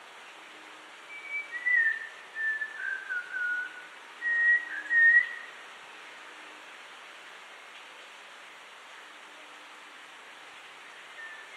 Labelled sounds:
Malabar Whistling Thrush (Myophonus horsfieldii)
- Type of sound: song
- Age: adult
- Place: Lonavla, Pune, Maharashtra, India
- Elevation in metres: 600
- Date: 2011-08-07 05:45